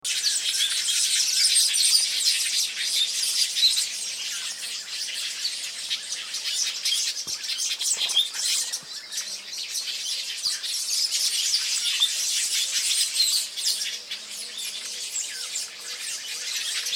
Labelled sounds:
Maxwell's Black Weaver (Ploceus albinucha)
- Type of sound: call
- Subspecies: albinucha
- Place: Nsuta Forest, Ghana
- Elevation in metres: 60
- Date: 2016-04-13